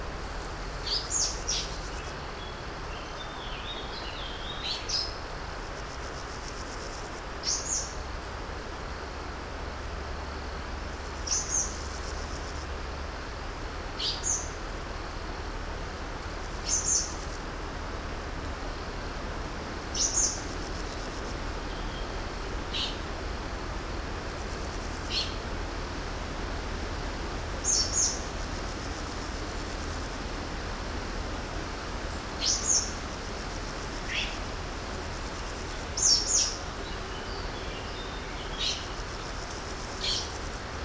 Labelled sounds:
Common Blackbird (Turdus merula)